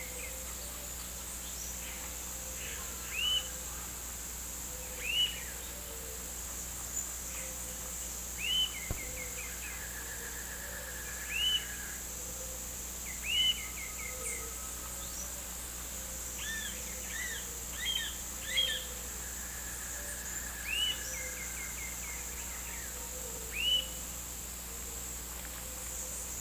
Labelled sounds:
Rufous-tailed Jacamar (Galbula ruficauda)
- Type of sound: call